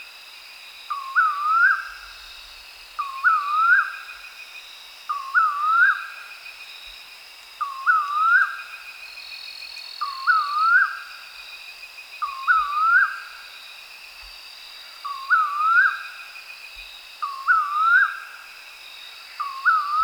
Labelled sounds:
Silky-tailed Nightjar (Antrostomus sericocaudatus)
- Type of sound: song